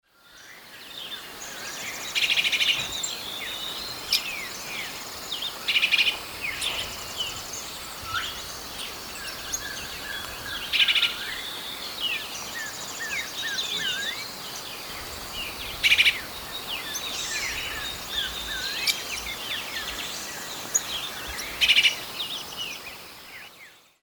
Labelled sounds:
Thick-billed Euphonia (Euphonia laniirostris)
- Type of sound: call, calls
- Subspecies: hypoxantha
- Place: Loja: Macará-Zapotillo road, Ecuador
- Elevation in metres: 600